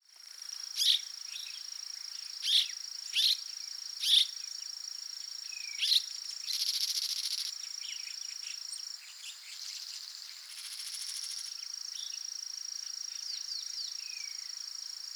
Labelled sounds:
Striated Swallow (Cecropis striolata)
- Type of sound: call, subsong
- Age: adult
- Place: Malika, Mae Ai District, Chiang Mai, Thailand
- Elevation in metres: 440
- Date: 2021-12-27 07:30